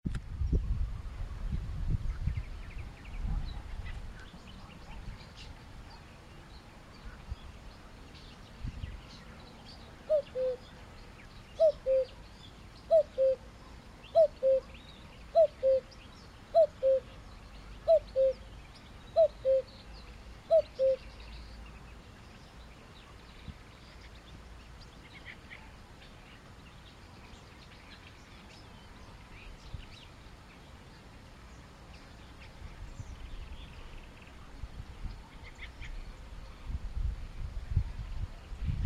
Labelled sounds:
Common Cuckoo (Cuculus canorus)
- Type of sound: song
- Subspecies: canorus
- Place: Toky, Pidvolochys'kyi district, Ternopil's'ka oblast, Ukraine
- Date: 2014-05-26